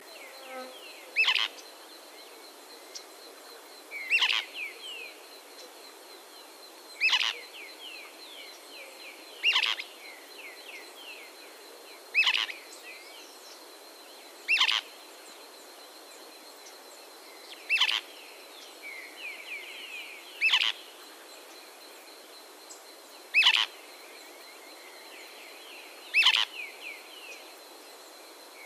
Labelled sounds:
Highland Elaenia (Elaenia obscura)
- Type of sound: song
- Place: Caraca Monastery, Minas Gerais, Brazil
- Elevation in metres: 800
- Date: 2016-09-21 06:30